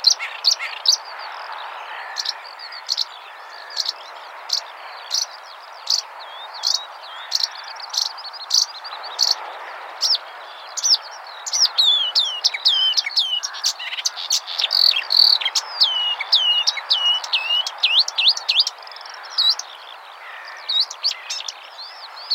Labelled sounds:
Marsh Warbler (Acrocephalus palustris)
- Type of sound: song